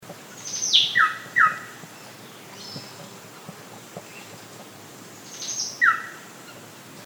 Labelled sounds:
Long-billed Wren (Cantorchilus longirostris)
- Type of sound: call
- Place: Reserva Ecológica de Guapi Açu (REGUA), RJ, Brazil
- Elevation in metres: 30
- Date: 2014-09-05 11:22
- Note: Short sample of calls from the wetlands trail on a breezy morning